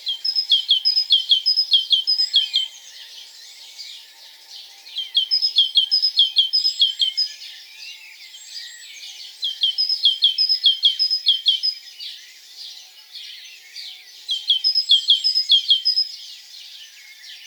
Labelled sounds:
Great Tit (Parus major)
- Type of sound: song